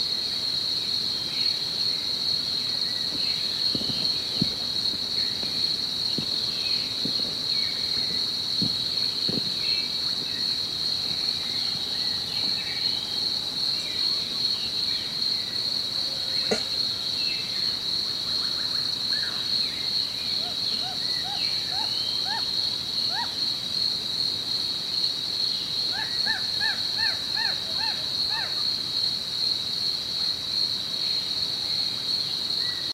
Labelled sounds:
West Peruvian Screech Owl (Megascops roboratus)